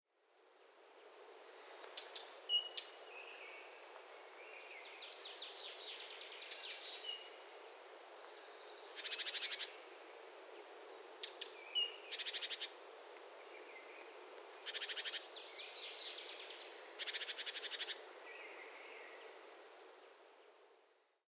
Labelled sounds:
Great Tit (Parus major)
- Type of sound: call
- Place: Naturpark Stromberg-Heuchelberg, Baden-Württemberg, Germany
- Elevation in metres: 420
- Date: 2016-03-07